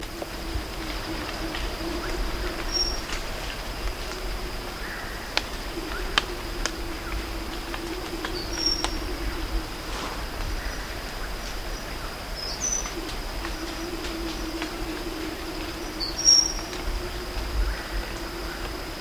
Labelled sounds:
Cinnamon-chested Flycatcher (Ficedula buruensis)
- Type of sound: call
- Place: Buru; Barat Mada area, Indonesia
- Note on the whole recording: Previously published on AVoCet as AV4198. Certainty: not specifically indicated; recordist normally sees birds recorded and indicates if any question. GPS: Threatened Birds of Asia